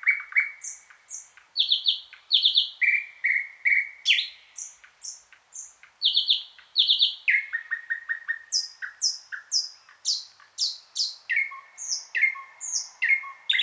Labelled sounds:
Thrush Nightingale (Luscinia luscinia)
- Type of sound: song